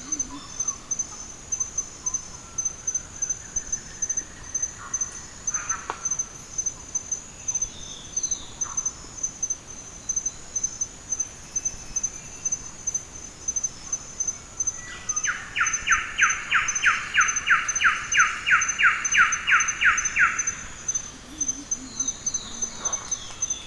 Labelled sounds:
Wilson's Bird-of-paradise (Diphyllodes respublica)
- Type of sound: call